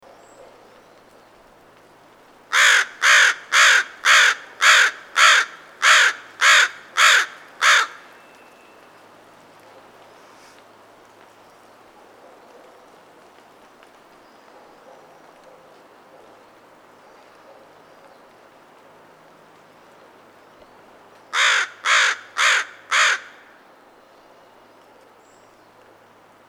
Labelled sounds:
American Crow (Corvus brachyrhynchos)
- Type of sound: call
- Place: Lowell Point, Kenai Peninsula, Alaska, United States
- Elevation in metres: 30
- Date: 2015-06-05 18:19
- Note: Same individual(s) as on XC354831